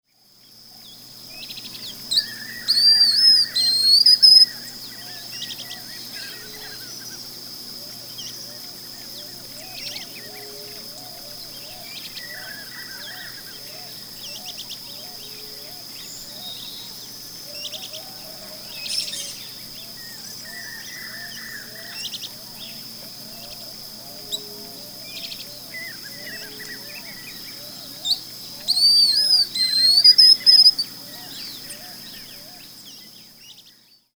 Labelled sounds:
White-naped Xenopsaris (Xenopsaris albinucha)
- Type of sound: canto
- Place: Sítio Pau Preto, Potengi-CE, Ceará, Brazil
- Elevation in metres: 560
- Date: 2017-06-03 07:45
- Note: remarks:1 indivíduo adulto; habitat:Mata Seca; recorder:Sony PCM-M10; microphone:Sennheiser ME-066; volume setting:6.; weather:Nublado